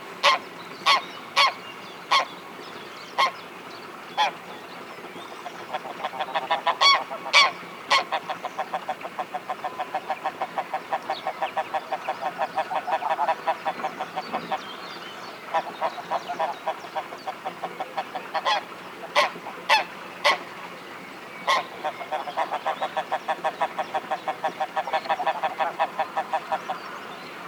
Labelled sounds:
Greylag Goose (Anser anser)
- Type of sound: call
- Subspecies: anser
- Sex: female, male
- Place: Hüttensee, Celle (near Winsen (Aller)), Niedersachsen, Germany
- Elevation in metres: 40
- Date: 2019-03-22 07:30
- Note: calls of a pair on land